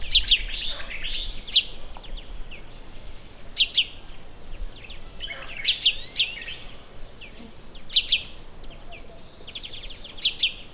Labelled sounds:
Common Chaffinch (Fringilla coelebs)
- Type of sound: call
- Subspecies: spodiogenys
- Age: adult
- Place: Mazzouna, Sidi Bou Zid, Tunisia
- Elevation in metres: 120
- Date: 2013-06-02 08:00
- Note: Not modified. Bou Hedma NP building and its surroundings